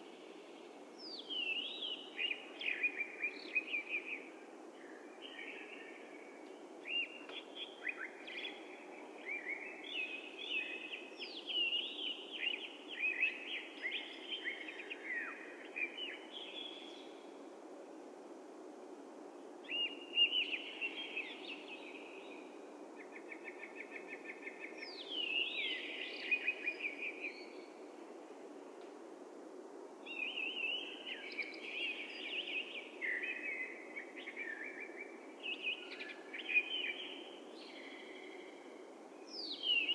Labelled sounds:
Chinese Blackbird (Turdus mandarinus)
- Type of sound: dawn song